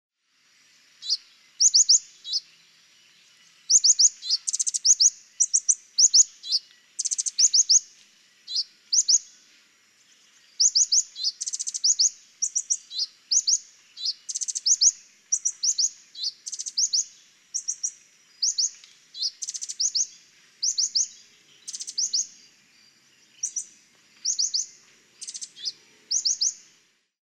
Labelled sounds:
Van Hasselt's Sunbird (Leptocoma brasiliana)
- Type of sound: song
- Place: Rainforest Discovery Center, Sepilok, Sabah, Borneo, Malaysia
- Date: 2017-02-11 07:45